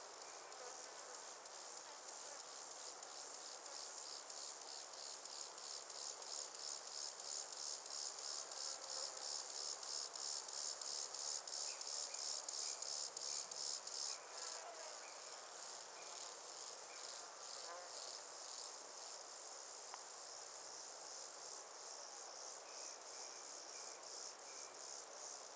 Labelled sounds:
Chorthippus mollis
- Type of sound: calling song
- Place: Arrondissement de Briançon (near Château-Ville-Vieille), Hautes-Alpes, Provence-Alpes-Côte d'Azur, France
- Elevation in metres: 1900
- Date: 2022-07-30 10:30